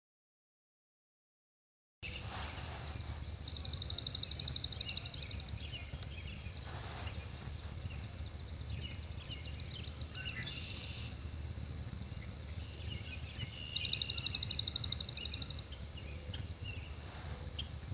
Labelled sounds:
Swamp Sparrow (Melospiza georgiana)
- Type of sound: song
- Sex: male
- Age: adult
- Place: Harmony (near Ashville), Chautauqua County, New York, United States
- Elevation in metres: 440
- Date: 2023-04-14 08:00
- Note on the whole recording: 53° F Clear, Wind 1 on the Beaufort Scale Old RR right-of-way through Shrub Swamp with scattered forest patches Light Noise Reduction Used, High Pass Filter Used at 250 hZ, Normalized to -3dB. Background Species: Red-winged Blackbird, American Robin